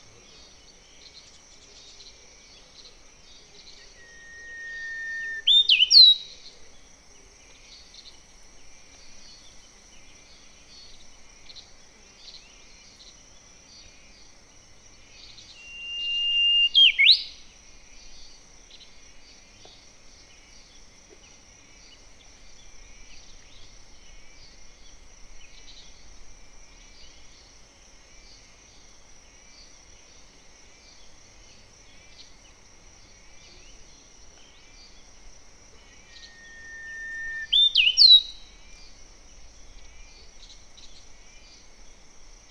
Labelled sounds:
Brown-flanked Bush Warbler (Horornis fortipes)
- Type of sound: song
- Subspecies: davidianus
- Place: Dongzhai Nature Reserve, Henan Province, China
- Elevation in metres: 180
- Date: 2017-04-30 15:30